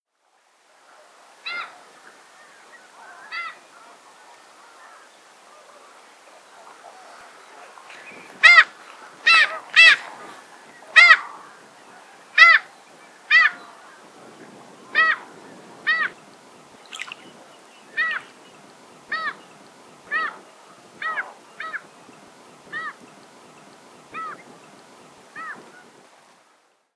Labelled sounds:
Slender-billed Gull (Chroicocephalus genei)
- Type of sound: flight call
- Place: Dakhlet Nouadhibou, Mauritania
- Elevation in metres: 0
- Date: 2017-01-25 18:43